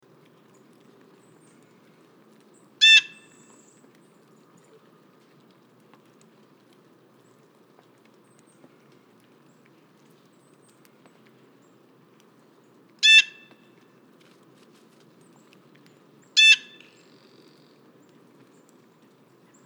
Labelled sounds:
Blue Jay (Cyanocitta cristata)
- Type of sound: call
- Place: Brookline, Hillsborough County, New Hampshire, United States
- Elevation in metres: 70
- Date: 2020-02-16 13:30